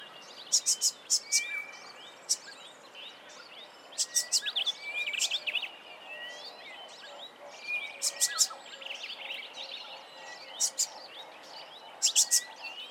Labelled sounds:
Southern Double-collared Sunbird (Cinnyris chalybeus)
- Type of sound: song
- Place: Kirkwood, Western District, Eastern Cape, South Africa
- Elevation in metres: 240
- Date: 2019-05-25 11:30